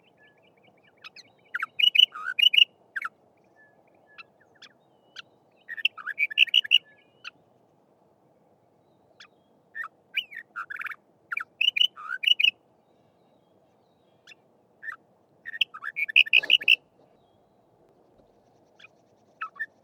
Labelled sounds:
Lesser Swamp Warbler (Acrocephalus gracilirostris)
- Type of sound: song